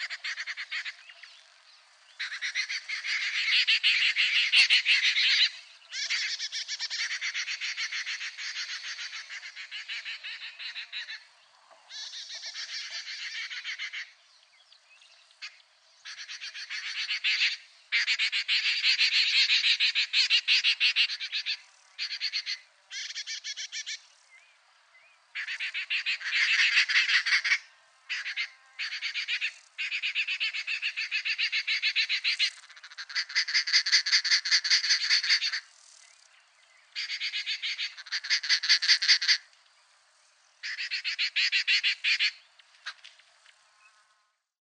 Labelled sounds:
Southern Pied Babbler (Turdoides bicolor)
- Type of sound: song